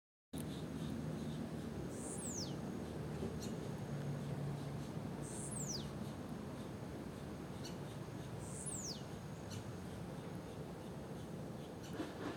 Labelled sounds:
Blue-black Grassquit (Volatinia jacarina)
- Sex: male
- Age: adult
- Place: Parque Ecológico y Recreativo "Joyyo Mayu", Tuxtla Gutiérrez, Chiapas, Mexico
- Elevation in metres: 550
- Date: 2021-09-19 12:44